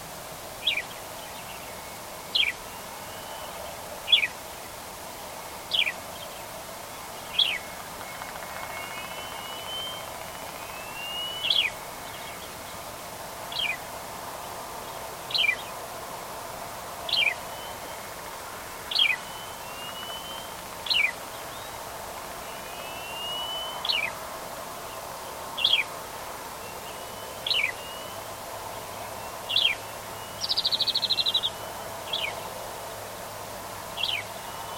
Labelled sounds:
Eastern Clapper Lark (Mirafra fasciolata)
- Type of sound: call